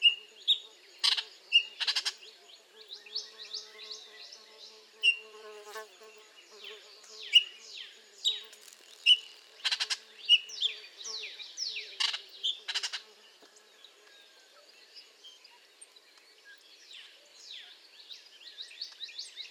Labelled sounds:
Streak-backed Oriole (Icterus pustulatus)